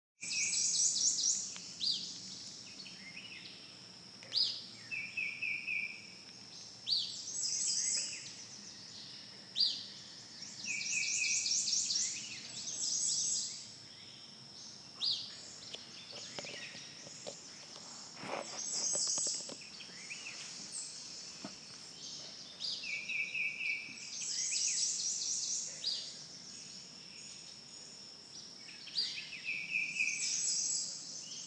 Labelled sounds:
Acadian Flycatcher (Empidonax virescens)
- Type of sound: call, song
- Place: Duck Creek Township (near Puxico), Stoddard County, Missouri, United States
- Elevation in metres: 100
- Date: 2015-05-28 08:30
- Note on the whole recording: Observed while walking the board walk. Many present